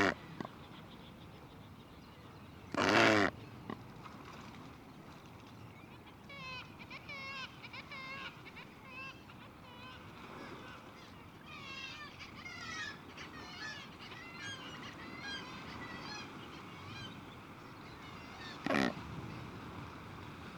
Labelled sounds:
European Shag (Gulosus aristotelis)
- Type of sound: call